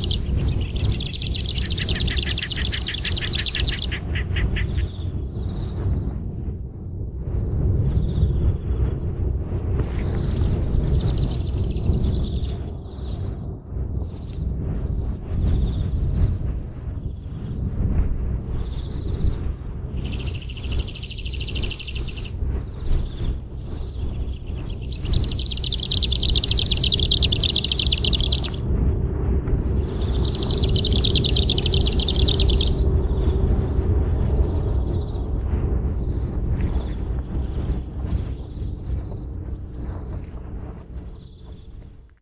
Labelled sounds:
Marsh Grassbird (Helopsaltes pryeri)
- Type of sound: song